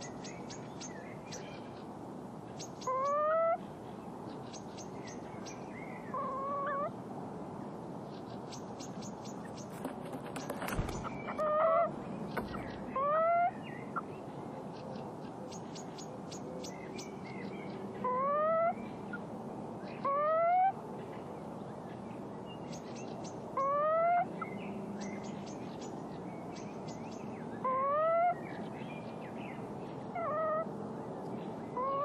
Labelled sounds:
Little Owl (Athene noctua)